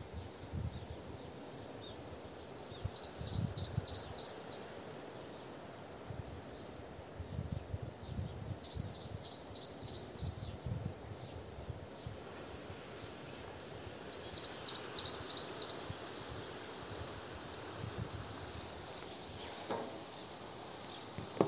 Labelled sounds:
Coal Tit (Periparus ater)
- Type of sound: song